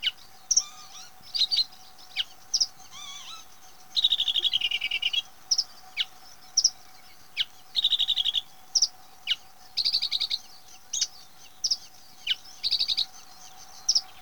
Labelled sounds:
Sedge Warbler (Acrocephalus schoenobaenus)
- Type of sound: imitation, song
- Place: Tacumshin Lake (East End), County Wexford, Ireland
- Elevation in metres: 0
- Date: 2024-05-05 20:30